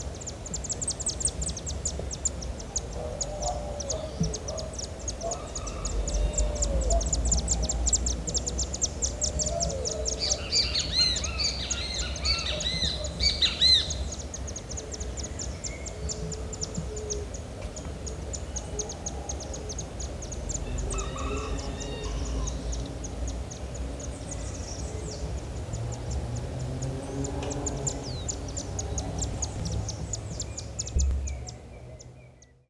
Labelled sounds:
Sick's Swift (Chaetura meridionalis)